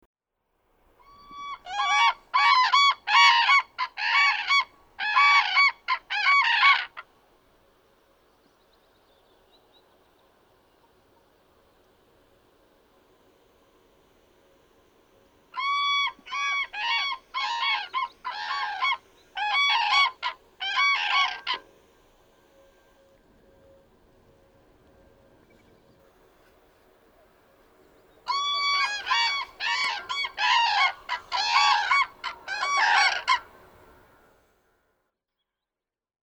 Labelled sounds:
Common Crane (Grus grus)
- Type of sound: call
- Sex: female, male
- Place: Folldal, Hedmark, Norway
- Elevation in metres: 900
- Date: 2013-06-20 21:00